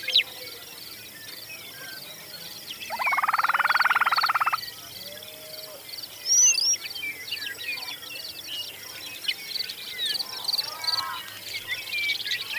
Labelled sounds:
Upland Sandpiper (Bartramia longicauda)
- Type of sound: call